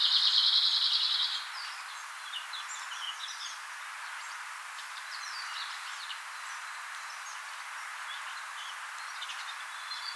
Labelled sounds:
Arctic Warbler (Phylloscopus borealis)
- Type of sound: song